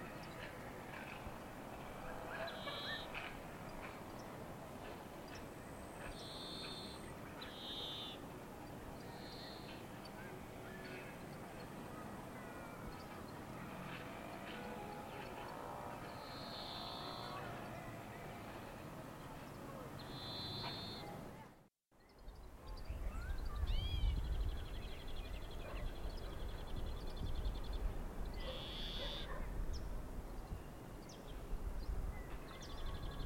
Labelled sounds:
Black-headed Greenfinch (Chloris ambigua)
- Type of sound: call, song
- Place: Kalaw, Taunggyi, Shan, Myanmar
- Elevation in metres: 1300
- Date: 2016-04-03 10:00
- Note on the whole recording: Two or three birds at least in area; males on tops of pines giving wheezy buzzes; also a second cut from same birds with some tittering contact-type calls